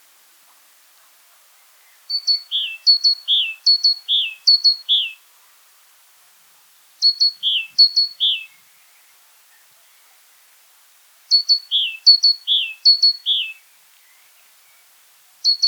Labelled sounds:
Great Tit (Parus major)
- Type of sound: song
- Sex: male
- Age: adult
- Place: Nowy Sącz, Nowy Sącz, Małopolskie, Poland
- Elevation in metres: 300
- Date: 2021-04-02 12:00